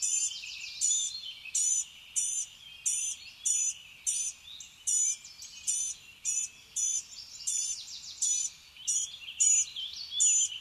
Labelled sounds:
Blue-grey Gnatcatcher (Polioptila caerulea)
- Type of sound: song